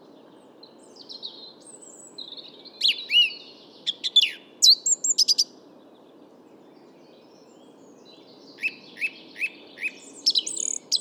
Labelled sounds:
Song Thrush (Turdus philomelos)
- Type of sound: song